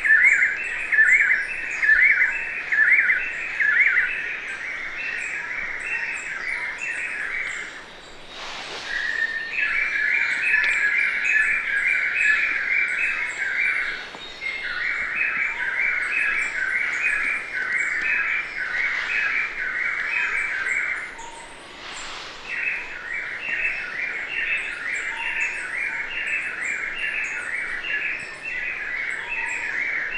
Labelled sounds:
Singing Quail (Dactylortyx thoracicus)
- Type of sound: song